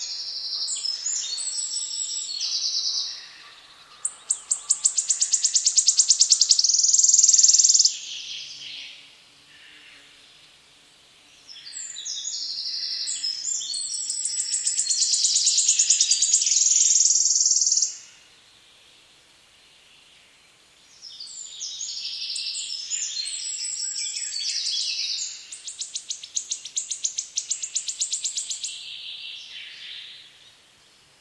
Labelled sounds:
Wood Warbler (Phylloscopus sibilatrix)
- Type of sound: song